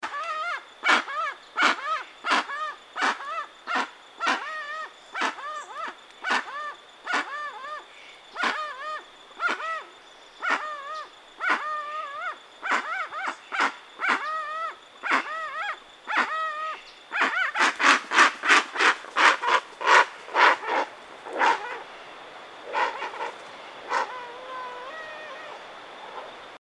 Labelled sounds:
Dusky-legged Guan (Penelope obscura)
- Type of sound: chamado
- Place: Trilha do Portal do Céu, Patrimonio da Penha-ES, Espírito Santo, Brazil
- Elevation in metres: 850
- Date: 2016-09-30 06:15
- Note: remarks:Um indivíduo adulto. Canto empoleirado e em voo; habitat:Mata Atlântica; recorder:Sony PCM-M10; microphone:Sennheiser ME-066; volume setting:5.; weather:Nublado